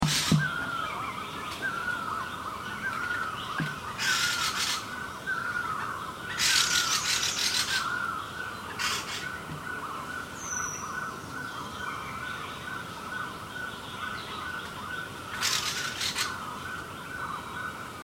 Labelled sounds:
Coral-billed Scimitar Babbler (Pomatorhinus ferruginosus)
- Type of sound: call
- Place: Pang Ta Wai, Pang Sila Thong District, Kamphaeng Phet(Chong-Yen), Thailand
- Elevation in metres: 1340
- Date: 2014-02-14 08:59